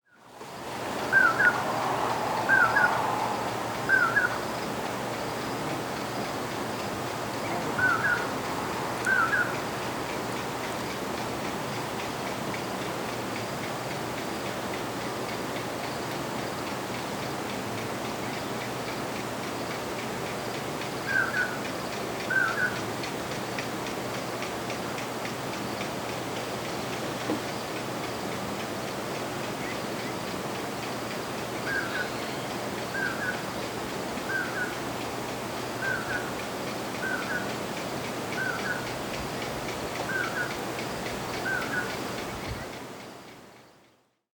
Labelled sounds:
Common Poorwill (Phalaenoptilus nuttallii)
- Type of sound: song
- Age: adult
- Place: Lyons, Boulder County, Colorado, United States
- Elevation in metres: 1700
- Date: 2022-05-30 20:52